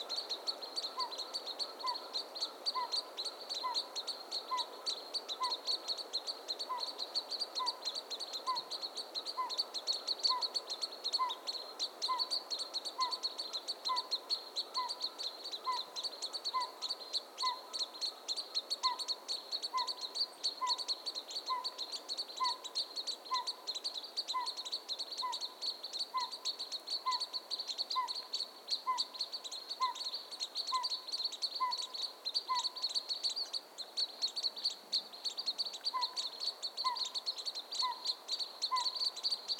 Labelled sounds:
Northern Pygmy Owl (Glaucidium californicum)
- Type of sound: song
- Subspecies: pinicola
- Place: Hidden Tank, Sitgreaves National Forest, Navajo County, Arizona, United States
- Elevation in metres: 2200
- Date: 2014-09-03 09:55
- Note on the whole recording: Responding to whistled imitation. Second cut of this individual; same as XC500987